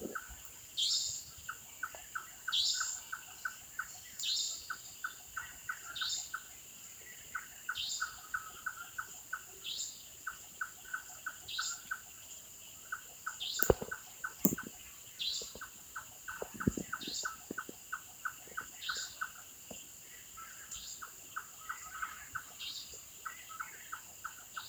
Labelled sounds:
Savanna Nightjar (Caprimulgus affinis)
- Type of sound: song
- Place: Chhotkei, Satkosia, Angul, Northern Division, Odisha, India
- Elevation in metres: 200
- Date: 2023-03-21 05:22
- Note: Jungle nightjar heard in the background